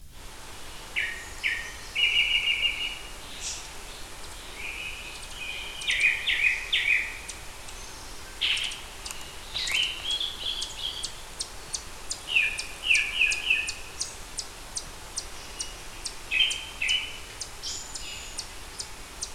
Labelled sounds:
Black Thrush (Turdus infuscatus)
- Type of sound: song
- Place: Valle Nacional road, Oaxaca, Mexico
- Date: 2003-04-16 16:30
- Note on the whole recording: ID certainty 80%. (Archiv. tape 168 side B track 30 seq. A)